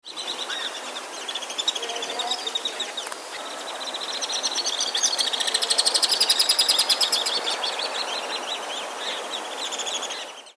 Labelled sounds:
Alpine Swift (Tachymarptis melba)
- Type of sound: call
- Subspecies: melba
- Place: Goreme, Cappadocia, Turkey
- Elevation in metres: 1000
- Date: 2007-04-25
- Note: Flying to roost in a building in the rocks